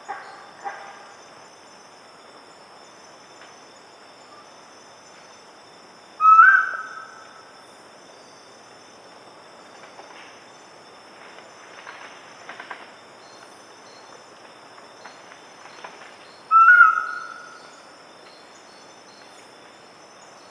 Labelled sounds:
Sulawesi Scops Owl (Otus manadensis)